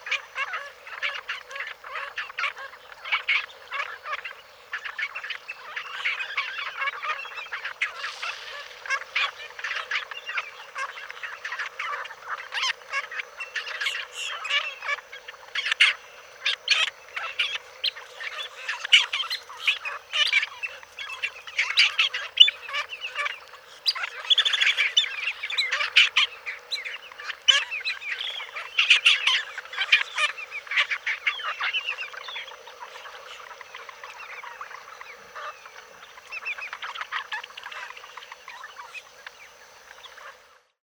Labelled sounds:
Green-winged Teal (Anas carolinensis)
- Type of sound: call